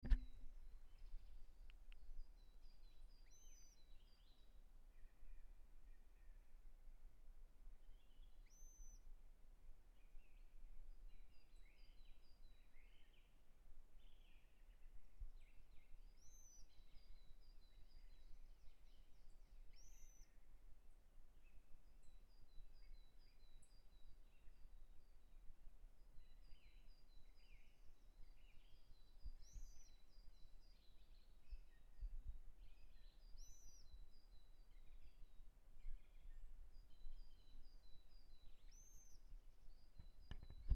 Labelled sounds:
Eurasian Pygmy Owl (Glaucidium passerinum)
- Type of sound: begging female
- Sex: female
- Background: Periparus ater; Turdus philomelos (song and call)
- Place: Kriens, Luzern, Luzern, Switzerland
- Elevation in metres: 1370
- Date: 2019-03-24 07:00
- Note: mountain forest (Picea abies, Pinus sylvestris) beside possible breeding cavity; male in vicinity, several matings before and after recording